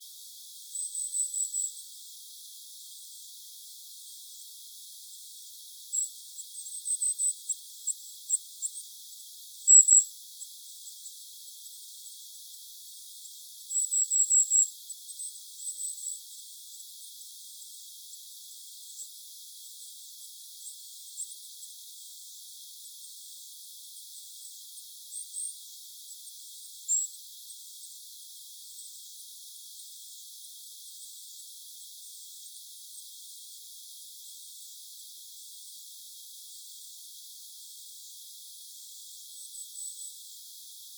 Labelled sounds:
Goldcrest (Regulus regulus)
- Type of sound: contact call
- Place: Augsburg-Stadtwald - HoBuaWe, Germany
- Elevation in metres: 490
- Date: 2013-02-12 16:30
- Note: In mixed forest at snow - sound was trapped ...habi: 'HoBuWe -befor.pfa-IN 3' ...belongs to: XC121518